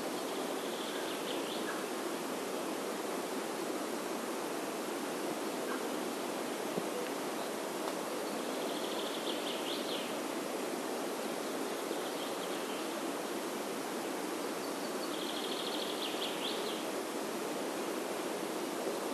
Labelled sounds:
Common Cuckoo (Cuculus canorus)
- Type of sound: trillern